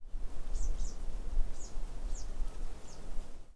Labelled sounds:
Western Yellow Wagtail (Motacilla flava)
- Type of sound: call
- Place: Inishbofin, Galway, County Galway, Ireland
- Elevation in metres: 20
- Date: 2020-11-10 12:00
- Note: This recording features calls from one (of two) Yellow Wagtails that were present for several days in a rank grassy field containing cattle. Often the birds were elsewhere and sometimes just one was present. In terms of appearance, the two were similar. Sometimes they kept company, sometimes not. Because the birds' upperparts were greyish with a veneer of brown (although their undertail coverts were pale yellow), some observers identified them as Eastern Yellow Wagtail (Motacilla tschutensis). I have to say that I am not in favour, taxonomically, of the Yellow Wagtail group being split into Eastern and Western 'species'. However, put those views to one side. Being an Irish birdwatcher, I don't have much experience of 'flava wagtail' calls - so I would be most grateful if others might have an opinion about the calls' best fit to species/subspecies